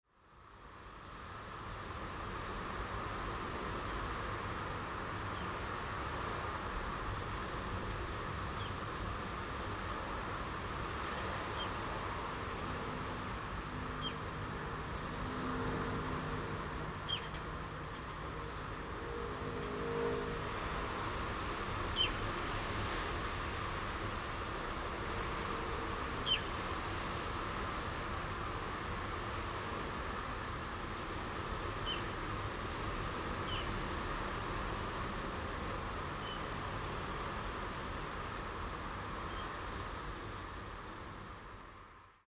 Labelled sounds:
Little Ringed Plover (Charadrius dubius)
- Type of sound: nocturnal flight call
- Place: Premià de Mar, Spain
- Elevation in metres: 0
- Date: 2022-04-25 01:30